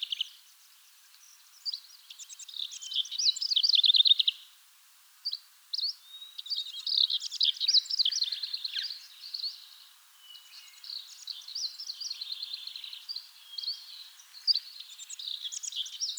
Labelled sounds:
American Dusky Flycatcher (Empidonax oberholseri)
- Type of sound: song